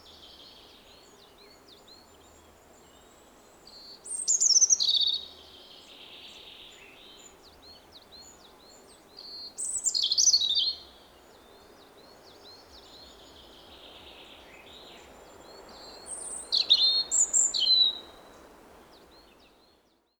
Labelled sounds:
European Robin (Erithacus rubecula)
- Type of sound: song